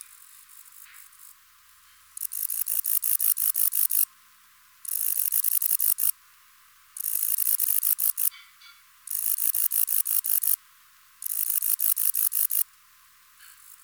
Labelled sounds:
Bicolorana bicolor
- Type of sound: calling song
- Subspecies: bicolor
- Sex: male
- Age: adult
- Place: Baden-Wuerttemberg, Isteiner Klotz bei Kleinkems, Germany
- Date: 1978-09-06
- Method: studio recording
- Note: Filename: mebi7810.wav; tape no.: U4